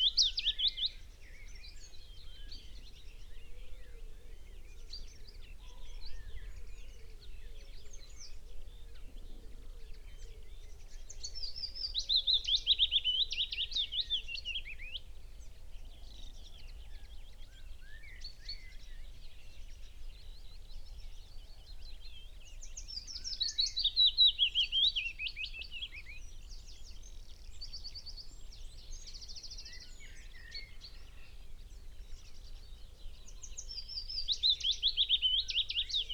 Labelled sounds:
Willow Warbler (Phylloscopus trochilus)
- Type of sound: song